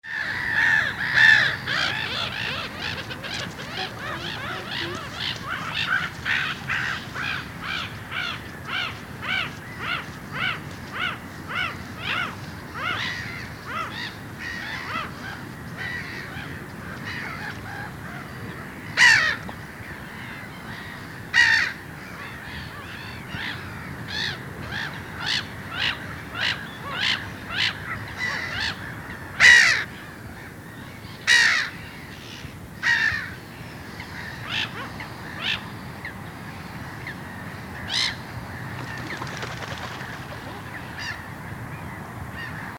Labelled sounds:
Black-headed Gull (Chroicocephalus ridibundus)
- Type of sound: call
- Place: Utterslev Mose, Denmark
- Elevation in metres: 16
- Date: 1988-03-26
- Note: Tape ref. A_71-78